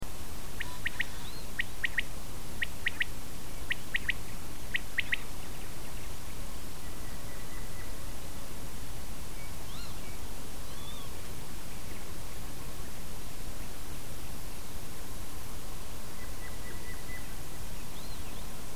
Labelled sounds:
Common Quail (Coturnix coturnix)
- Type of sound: Song
- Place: Vada, Uppland, Sweden
- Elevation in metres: 0
- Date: 2007-06-05 23:15